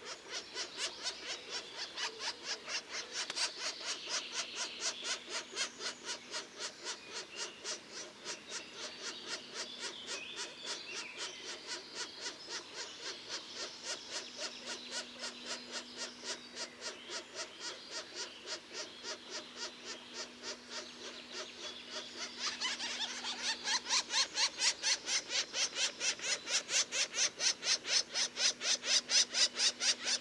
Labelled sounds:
Black Woodpecker (Dryocopus martius)
- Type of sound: begging call